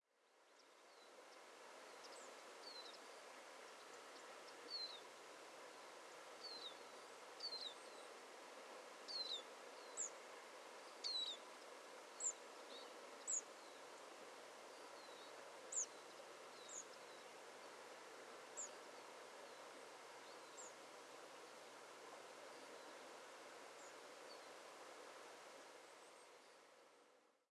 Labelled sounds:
Olive-backed Pipit (Anthus hodgsoni)
- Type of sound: call, flight call
- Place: Landsort, Nynäshamn Municipality, Stockholms län, Sweden
- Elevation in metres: 10
- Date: 2022-09-18 07:30
- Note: Passive recording of a diurnally migrating bird